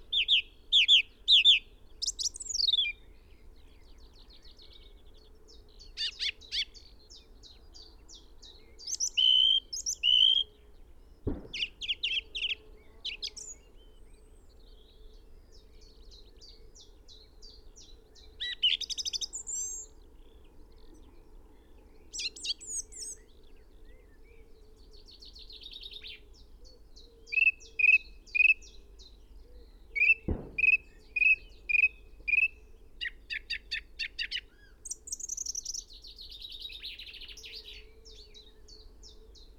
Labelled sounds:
Song Thrush (Turdus philomelos)
- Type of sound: call